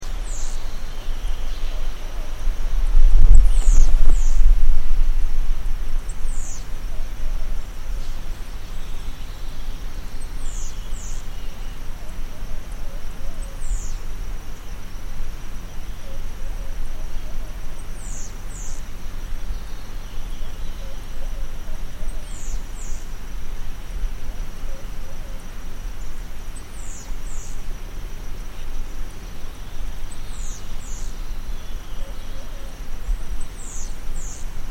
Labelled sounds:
Yellow-bellied Tanager (Ixothraupis xanthogastra)
- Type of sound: song
- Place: Mirador de Lumbaqui, Sucumbios, Ecuador
- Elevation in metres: 800
- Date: 2012-01-18 08:04